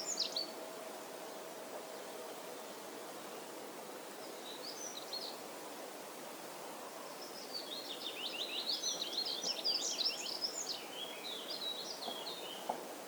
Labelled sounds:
Eurasian Blackcap (Sylvia atricapilla)